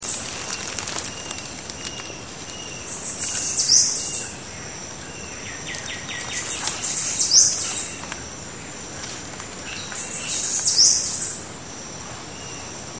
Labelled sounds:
White-winged Becard (Pachyramphus polychopterus)
- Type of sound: call
- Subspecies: tristis
- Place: Paragominas, PA, Brazil, Bacia 100
- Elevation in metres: 100
- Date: 2010-09-09 07:59
- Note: varzea